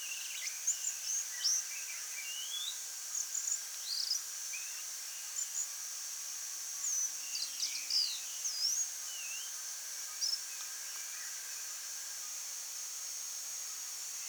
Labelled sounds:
Boulder Chat (Pinarornis plumosus)
- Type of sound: call